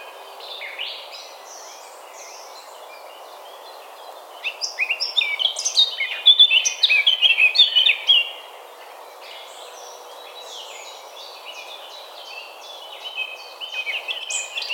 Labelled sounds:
Eurasian Blackcap (Sylvia atricapilla)
- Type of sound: song